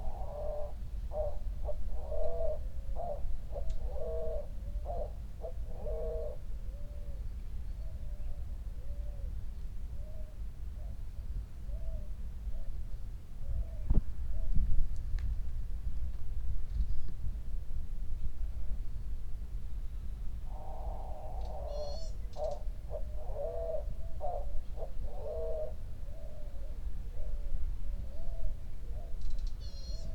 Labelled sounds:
Spot-winged Pigeon (Patagioenas maculosa)
- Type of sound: song